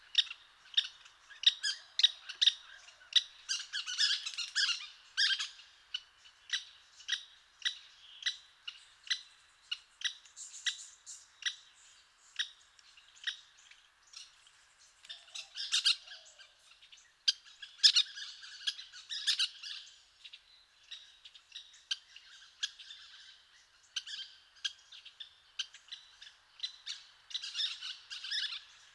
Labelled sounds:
Western Kingbird (Tyrannus verticalis)
- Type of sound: call
- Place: MEX, Oax, oaxaca Jardin Botanico, Mexico
- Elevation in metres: 1600
- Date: 2020-12-27 06:30